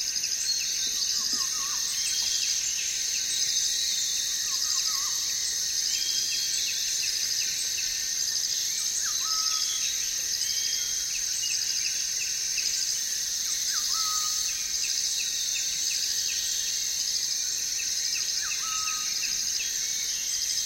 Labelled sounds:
Dark-throated Oriole (Oriolus xanthonotus)
- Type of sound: song